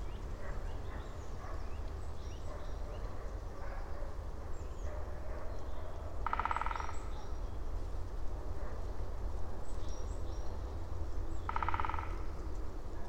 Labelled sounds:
Great Spotted Woodpecker (Dendrocopos major)
- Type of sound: drumming